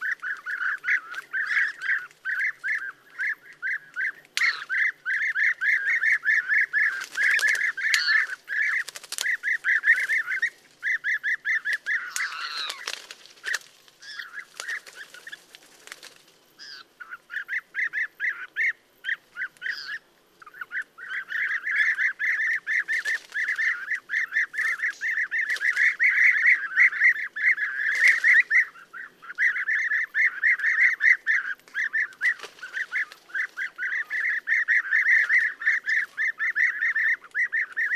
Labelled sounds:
European Bee-eater (Merops apiaster)
- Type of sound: nocturnal flight call